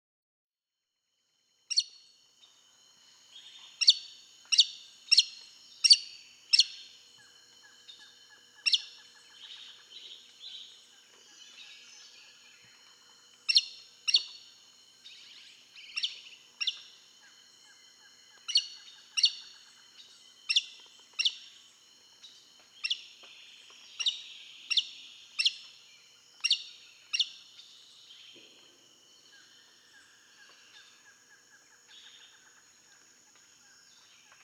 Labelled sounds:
Black-necked Aracari (Pteroglossus aracari)
- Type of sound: call
- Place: Colakreek, Para, Suriname
- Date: 2014-03-22 08:30